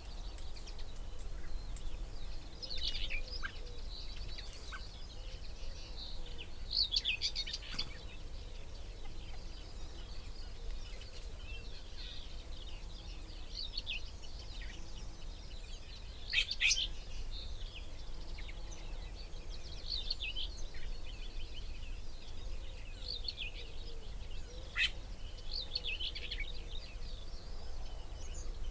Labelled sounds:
Common Blackbird (Turdus merula)